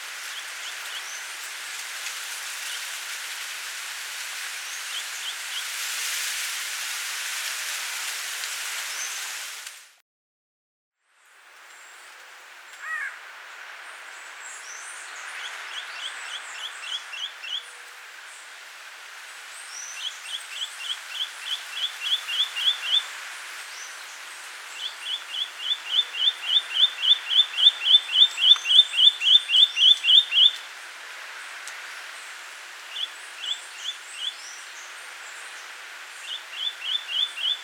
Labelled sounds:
Scrub Greenlet (Hylophilus flavipes)